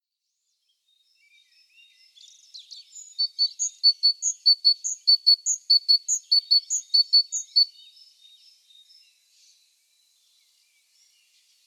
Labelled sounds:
Great Tit (Parus major)
- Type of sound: song
- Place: Myllypuro, Helsinki, Uusimaa, Finland
- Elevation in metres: 40
- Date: 2020-05-08 04:05